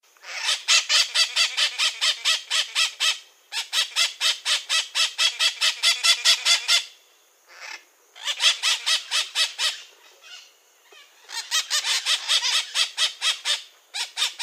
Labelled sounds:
White-eyed Parakeet (Psittacara leucophthalmus)
- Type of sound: call
- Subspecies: leucophthalmus
- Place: Carmo road, Rio de Janeiro, Brazil
- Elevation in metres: 320
- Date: 2015-09-30 14:00